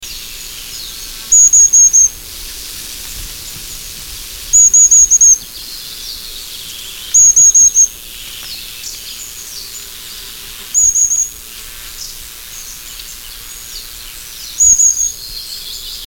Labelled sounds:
Long-tailed Tit (Aegithalos caudatus)
- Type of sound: call
- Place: Båtfors, Uppland, Sweden
- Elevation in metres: 0
- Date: 1991-07-06 06:10